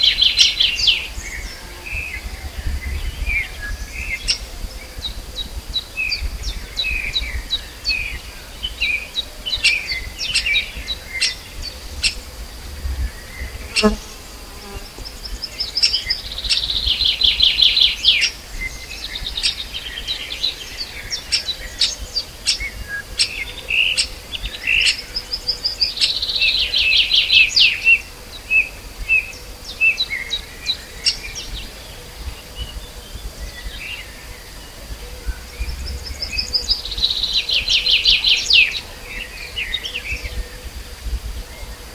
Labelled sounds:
Great Spotted Woodpecker (Dendrocopos major)
- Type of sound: call